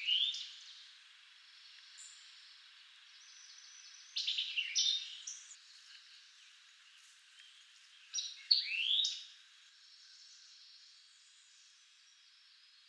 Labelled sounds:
White-eyed Vireo (Vireo griseus)
- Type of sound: song